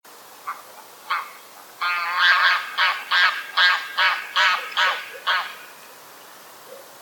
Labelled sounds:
Greylag Goose (Anser anser)
- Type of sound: call
- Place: Retie, Antwerpen, Vlaanderen, Belgium
- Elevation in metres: 20
- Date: 2018-04-14 20:30